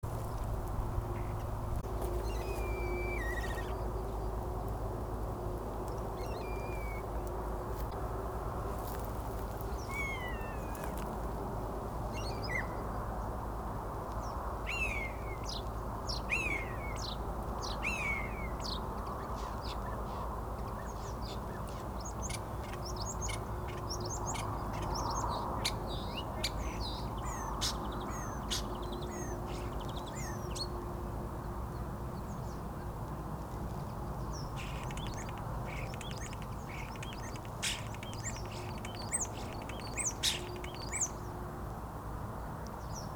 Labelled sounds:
Common Starling (Sturnus vulgaris)
- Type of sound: call, imitation, song, imitation milvus and buteo calls
- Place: Tsivilskiy rayon, Chuvash Republic, Russian Federation
- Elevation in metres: 140
- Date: 2014-04-21 19:30